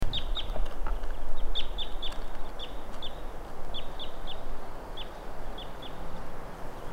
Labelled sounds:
Red Crossbill (Loxia curvirostra)
- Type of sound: call
- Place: Stoner Mesa, San Juan NF, Dolores County, Colorado, United States
- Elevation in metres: 3100
- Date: 2016-06-27 18:47
- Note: Calls from single bird in spruce-fir woods near trailhead